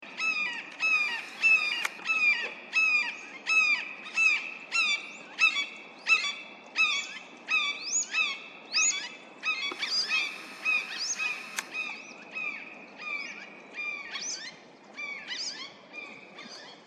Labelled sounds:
Red-shouldered Hawk (Buteo lineatus)
- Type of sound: call
- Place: Marais Tylee (near Rosemère), Laurentides, Québec, Canada
- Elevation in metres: 20
- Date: 2023-03-27 12:00